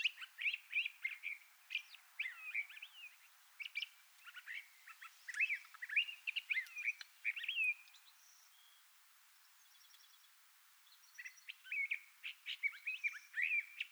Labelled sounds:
Curve-billed Thrasher (Toxostoma curvirostre)